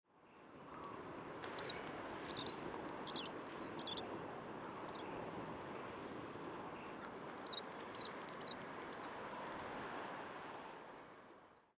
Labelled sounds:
Berthelot's Pipit (Anthus berthelotii)
- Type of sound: call
- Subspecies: berthelotii
- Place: Las Galletas, Tenerife, Canarias, Spain
- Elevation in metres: 20
- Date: 2016-12-30 08:59
- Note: Very windy